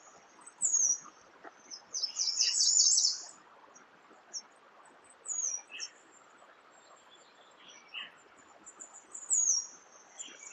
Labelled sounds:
Purplish-mantled Tanager (Iridosornis porphyrocephalus)
- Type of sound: song
- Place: Chical road, Carchi, Ecuador
- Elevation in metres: 2200
- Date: 2011-05-02 8:00
- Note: After playback. Background noise has been filtered